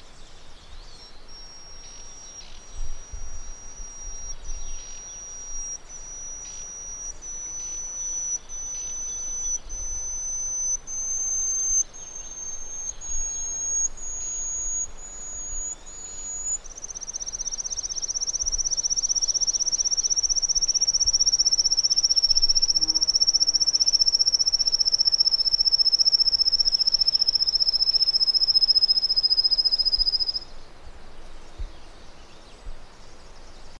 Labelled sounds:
Yellow-bellied Bush Warbler (Horornis acanthizoides)
- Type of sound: song